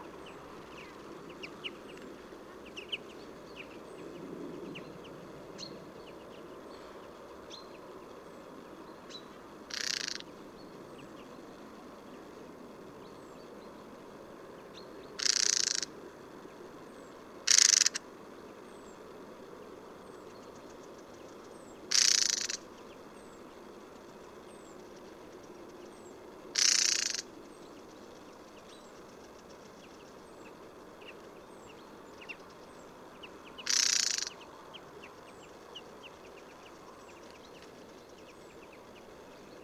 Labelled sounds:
Mistle Thrush (Turdus viscivorus)
- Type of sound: call